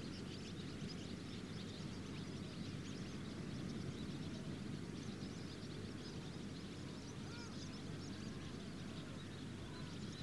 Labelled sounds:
Barn Swallow (Hirundo rustica)
- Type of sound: call